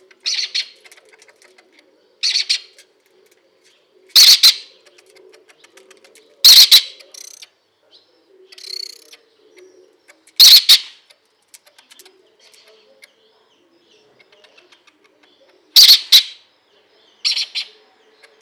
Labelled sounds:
Lesser Kestrel (Falco naumanni)